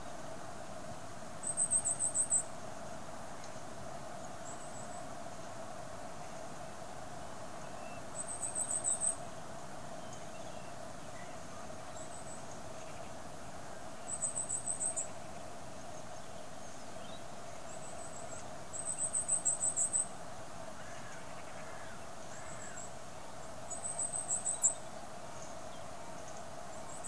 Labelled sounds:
Goldcrest (Regulus regulus)
- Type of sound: call
- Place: Tacumshin Lake (East End), County Wexford, Ireland
- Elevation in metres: 0
- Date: 2022-01-19 08:30
- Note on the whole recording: Picked up on long term recording device